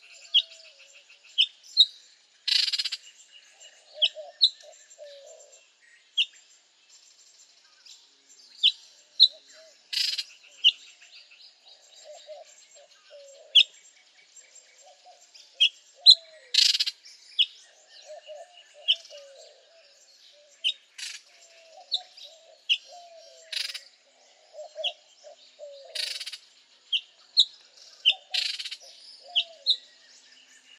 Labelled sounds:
Streak-backed Oriole (Icterus pustulatus)
- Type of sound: dawn song